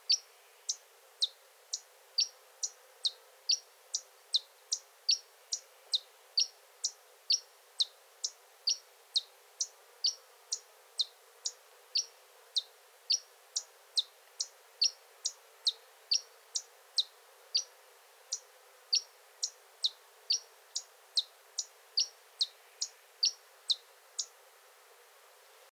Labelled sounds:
White-vented Violetear (Colibri serrirostris)
- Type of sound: song